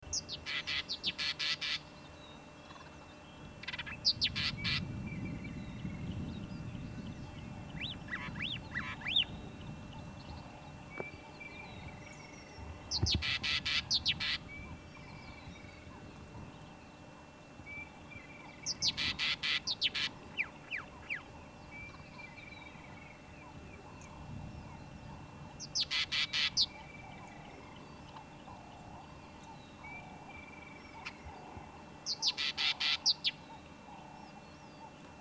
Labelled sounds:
Southern Black Tit (Melaniparus niger)
- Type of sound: call
- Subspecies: niger
- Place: Nylsvley Nature Reserve, South Africa
- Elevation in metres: 1100
- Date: 2004-10-25 07:30
- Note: The bird was carrying food near a nest